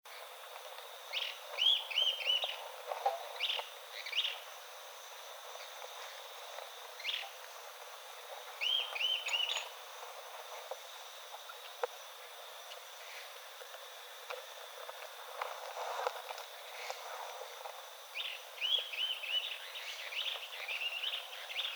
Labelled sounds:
Yungas Tyrannulet (Phyllomyias weedeni)
- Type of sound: duet, song
- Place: Curva Alegre, Puno, Peru
- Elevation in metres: 1200
- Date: 2007-06-11 11:15
- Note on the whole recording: Response to playback from pair in canopy. About 7-8m up in subcanopy of humid ridgetop forest. Presumed male of pair collected (LSUMZ)